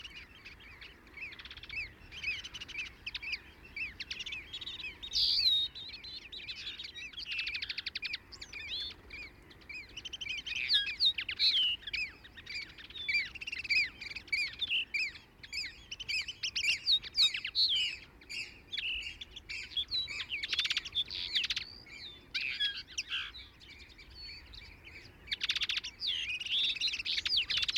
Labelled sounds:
Common Linnet (Linaria cannabina)
- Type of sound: call, song
- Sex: female, male
- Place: Suffolk Coastal District, Suffolk, England, United Kingdom
- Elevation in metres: 0
- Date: 2005-04-29 05:16
- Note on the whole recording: Linnet song and calls ... RSPB Havergate Island ... not filtered ... parabolic ... nesting colony in gorse bushes on shingle bank